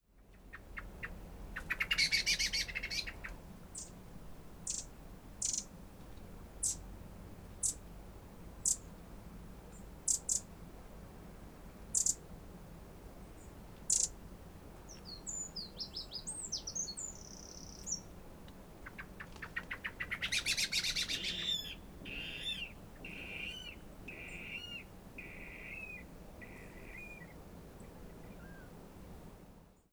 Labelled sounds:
Water Rail (Rallus aquaticus)
- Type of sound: call
- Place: Inishbofin, Galway, County Galway, Ireland
- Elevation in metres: 20
- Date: 2019-10-25 17:00
- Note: The calls from this Water Rail were among sounds captured when the recorder was left for several hours among an area of young trees. Below the trees, damp undergrowth would have suited a Water Rail. The sequence of calls suggests some kind of commotion. I have not edited the sequence. At the beginning, a Blackbird alarms [0:01] and this seems to pique a Wren. The Wren gives a string of agitated notes from 0:04 and, as is typical of a Wren when it gets really worked up, it starts to sing [0:15 for two seconds]. Next, the Blackbird alarms again [0:20] but this time the reason for the racket from both it and the Wren becomes clear - a Water Rail is present and it too calls [0:21], possibly in response to being detected by the Blackbird and Wren. Or, who knows, maybe something else was in the dark damp undergrowth and all three birds were disturbed by it. If so, that could have been an Otter - some of which pass regularly pass through the same place